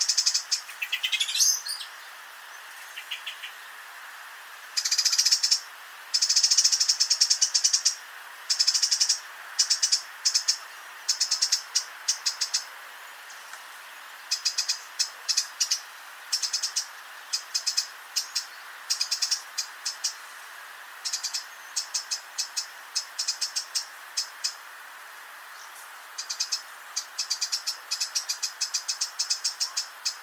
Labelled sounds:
Eurasian Wren (Troglodytes troglodytes)
- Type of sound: alarm call